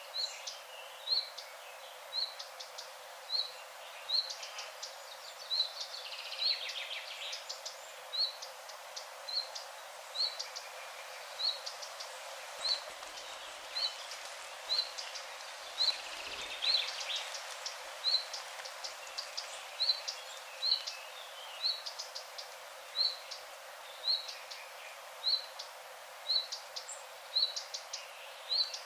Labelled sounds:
Common Redstart (Phoenicurus phoenicurus)
- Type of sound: call